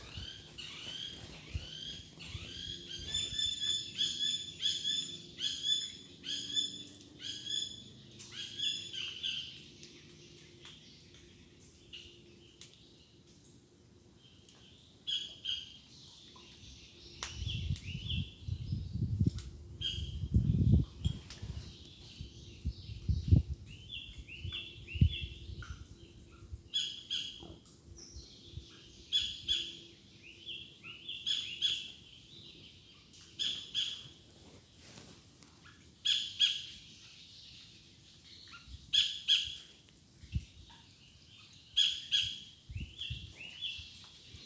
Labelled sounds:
Torresian Kingfisher (Todiramphus sordidus)
- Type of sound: call
- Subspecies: sordidus
- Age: adult
- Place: East Point, Darwin Municipality, Northern Territory, Australia
- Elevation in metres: 20
- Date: 2021-10-10 13:19